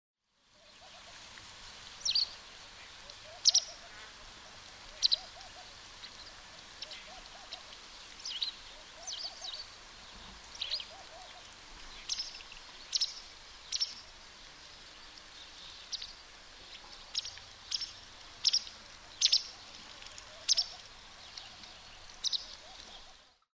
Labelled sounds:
White Wagtail (Motacilla alba)
- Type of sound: call, song
- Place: Oman, Mudayy
- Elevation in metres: 550
- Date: 2023-01-24 08:30